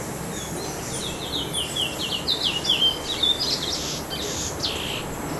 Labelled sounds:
Thick-billed Seed Finch (Sporophila funerea)
- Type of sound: song
- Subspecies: ochrogyne
- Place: Reserva Natural Cañon del Río Claro “ El Refugio”, Antioquia, Colombia
- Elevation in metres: 440
- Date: 2018-07-24 09:37